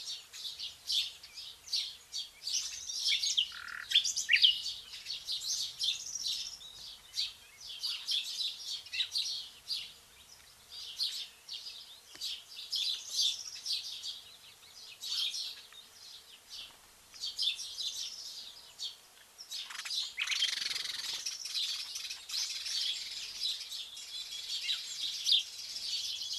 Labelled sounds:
House Sparrow (Passer domesticus)